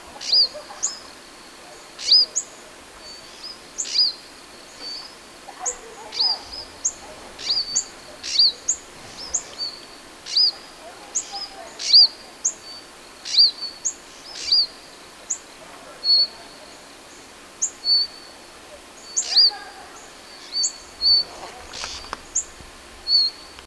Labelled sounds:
Grey Bush Chat (Saxicola ferreus)
- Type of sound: call